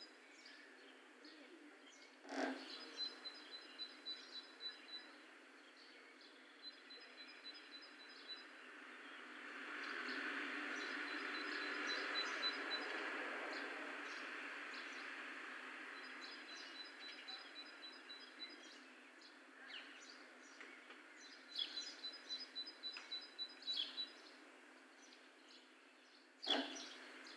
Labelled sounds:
Great Tit (Parus major)
- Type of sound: song